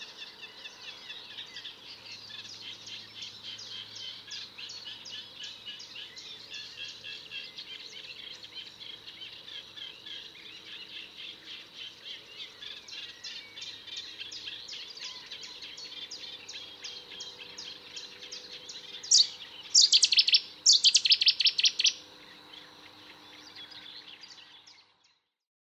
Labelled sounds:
Cetti's Warbler (Cettia cetti)
- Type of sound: song